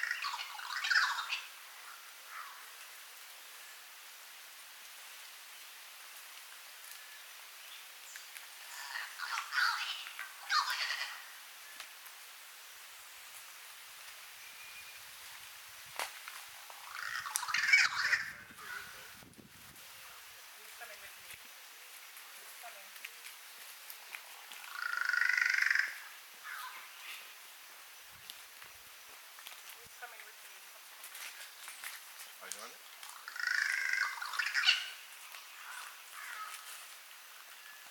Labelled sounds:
Jamaican Crow (Corvus jamaicensis)
- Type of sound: call